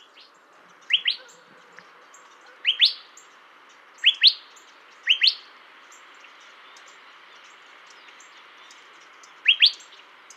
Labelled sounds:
Curve-billed Thrasher (Toxostoma curvirostre)
- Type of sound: call